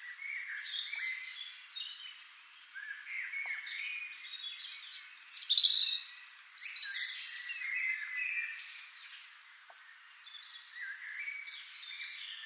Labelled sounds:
European Robin (Erithacus rubecula)